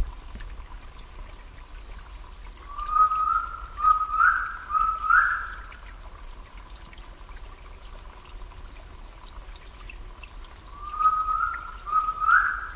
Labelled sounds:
Hill Partridge (Arborophila torqueola)
- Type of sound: song